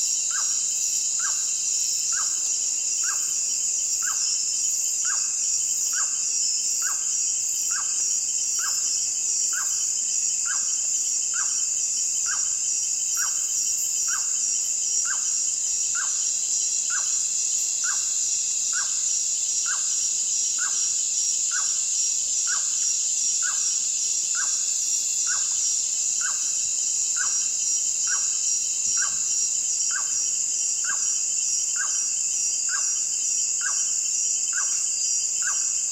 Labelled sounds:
Brown Nightjar (Veles binotatus)
- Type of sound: song